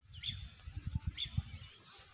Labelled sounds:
Lesser Honeyguide (Indicator minor)
- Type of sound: song
- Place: Oldonyosambu, Arusha, Tanzania
- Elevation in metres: 1800
- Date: 2020-10-18 9:25